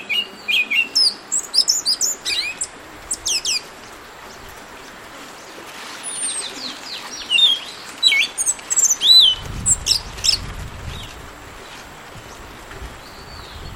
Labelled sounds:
Pale-eyed Thrush (Turdus leucops)
- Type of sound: song